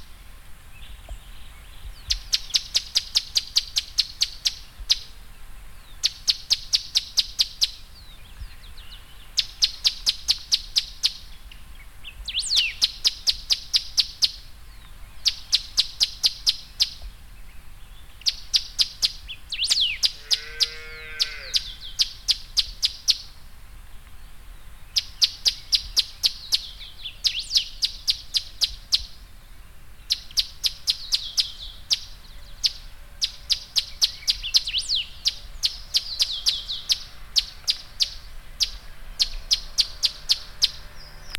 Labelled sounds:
Bolivian Earthcreeper (Tarphonomus harterti)
- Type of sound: song